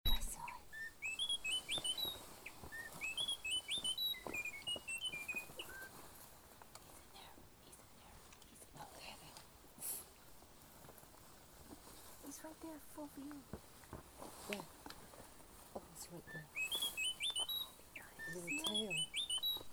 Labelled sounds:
Munchique Wood Wren (Henicorhina negreti)
- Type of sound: call, song
- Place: Pueblo Rico, Risaralda, Colombia
- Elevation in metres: 2000
- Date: 2017-01-27 08:30